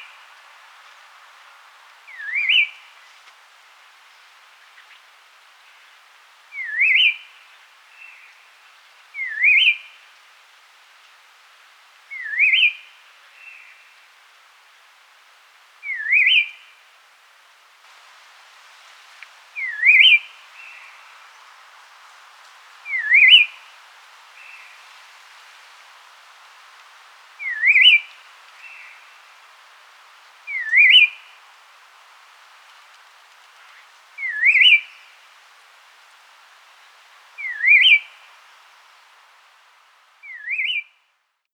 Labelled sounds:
Chestnut-crowned Laughingthrush (Trochalopteron erythrocephalum)
- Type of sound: song